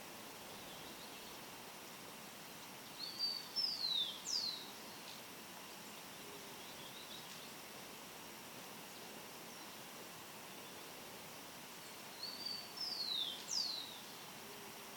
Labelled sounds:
Rufous-collared Sparrow (Zonotrichia capensis)
- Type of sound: song
- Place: Gambita, Santander, Colombia
- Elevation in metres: 2300
- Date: 2019-03-28 09:10